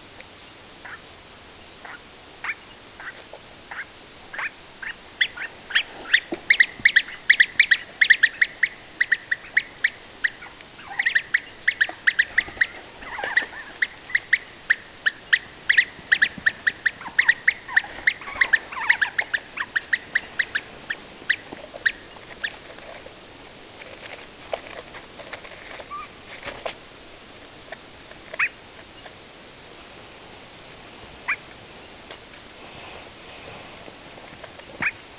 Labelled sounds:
Siberian Jay (Perisoreus infaustus)
- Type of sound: call